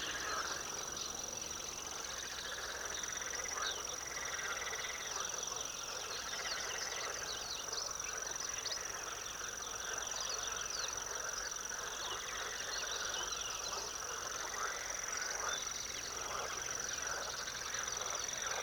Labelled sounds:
Common Grasshopper Warbler (Locustella naevia)
- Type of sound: song